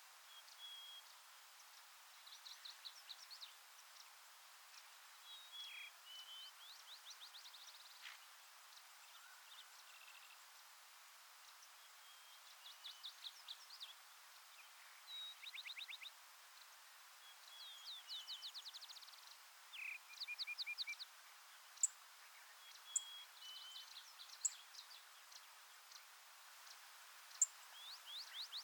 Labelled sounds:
Lark Sparrow (Chondestes grammacus)